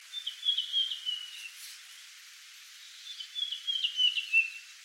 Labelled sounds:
Redwing (Turdus iliacus)
- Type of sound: dialect, song
- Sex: male
- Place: Anjavassdalen, Målselv, Troms, Norway
- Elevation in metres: 360
- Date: 2014-05-30 06:00